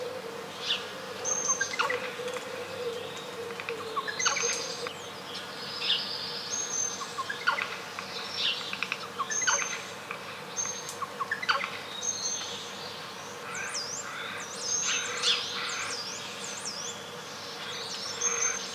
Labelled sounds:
Eurasian Jay (Garrulus glandarius)
- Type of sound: call, imitation
- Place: Montpellier, Hérault, Occitanie, France
- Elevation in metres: 40
- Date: 2023-04-23 09:12